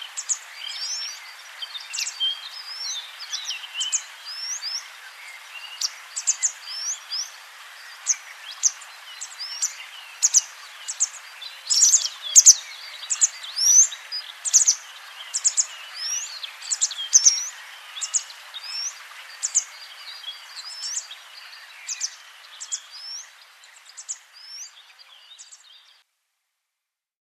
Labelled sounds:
Grey Wagtail (Motacilla cinerea)